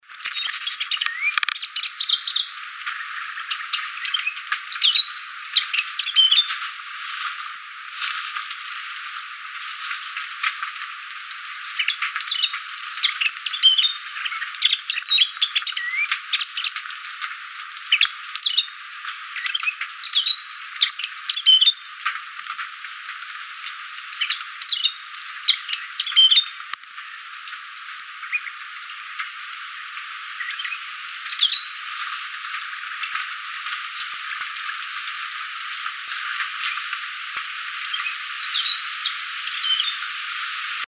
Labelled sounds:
Large-footed Finch (Pezopetes capitalis)
- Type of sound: song
- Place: Dantica Lodge, San Gerardo de Dota, Dota, Cartago, Costa Rica
- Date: 2008-11-24